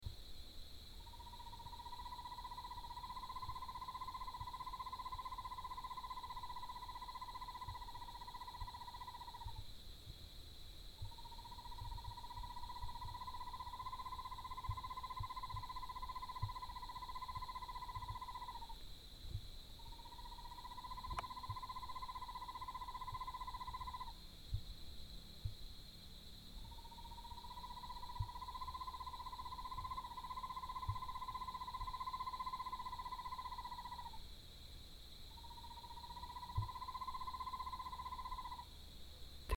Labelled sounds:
Buff-fronted Owl (Aegolius harrisii)
- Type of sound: song
- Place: Reserva Natural Rincón de Santa María. Ituzaingó, Corrientes, Argentina
- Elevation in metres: 90
- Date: 2016-07-29 22:30
- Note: La grabación no fue modificada. Característica del hábitat: Parche de bosque secundario. El ave estaba respondiendo al playback